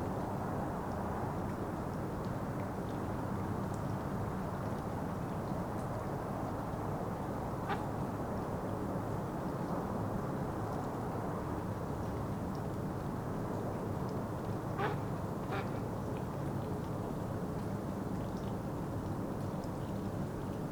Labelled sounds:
Mallard (Anas platyrhynchos)
- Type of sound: call